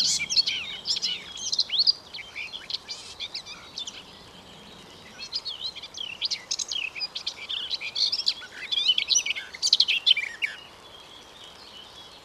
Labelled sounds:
Garden Warbler (Sylvia borin)